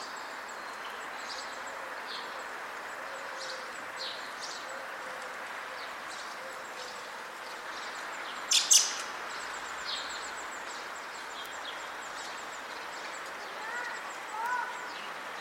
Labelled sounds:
Common Blackbird (Turdus merula)
- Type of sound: alarm call